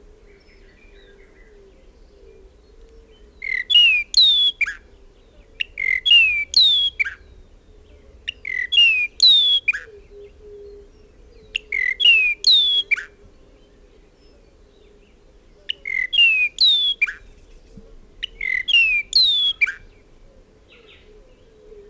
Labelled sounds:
Black Catbird (Melanoptila glabrirostris)
- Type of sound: song